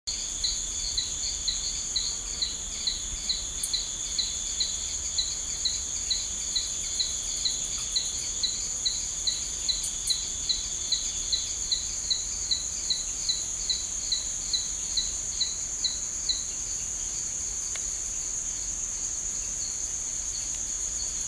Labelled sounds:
Madagascar Yellowbrow (Crossleyia xanthophrys)
- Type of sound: call
- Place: Vohiparara Section, Ranomafana National Park, Madagascar
- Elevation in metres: 1100
- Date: 2021-01-13 16:10
- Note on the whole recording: Two different call types: penetrating single note, and trilled notes